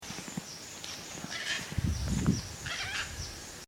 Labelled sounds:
Gang-gang Cockatoo (Callocephalon fimbriatum)
- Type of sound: flight call
- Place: Bellawongarah, NSW, Australia
- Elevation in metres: 420
- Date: 2011-12-19 19:51
- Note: Individual taking off from tree